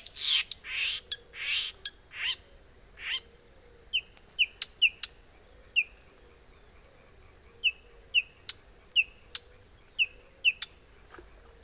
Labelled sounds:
Marsh Warbler (Acrocephalus palustris)
- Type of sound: song